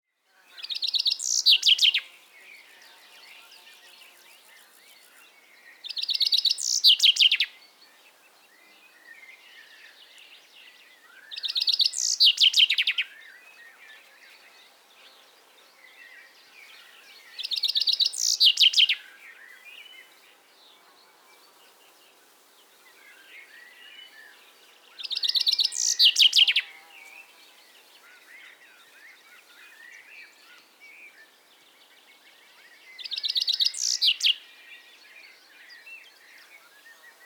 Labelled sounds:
Common Chaffinch (Fringilla coelebs)
- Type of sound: song
- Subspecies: transcaspia
- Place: Darkesh, Maneh Va Samalqan, North Khorasan Province, Iran
- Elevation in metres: 1400
- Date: 2022-04-30 10:30